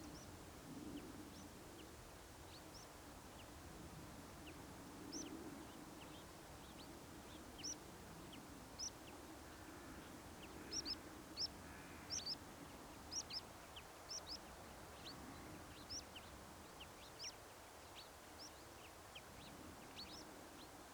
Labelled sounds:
Meadow Pipit (Anthus pratensis)
- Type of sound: flight call
- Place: Armorique Natural Regional Park (near Ouessant), Finistère, Bretagne, France
- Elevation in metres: 30
- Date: 2018-10-30 09:00